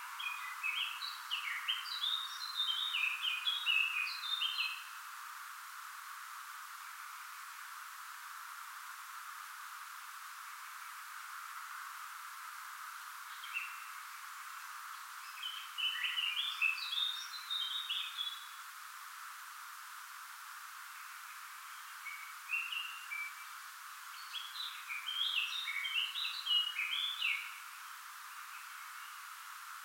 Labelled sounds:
Eurasian Blackcap (Sylvia atricapilla)
- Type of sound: song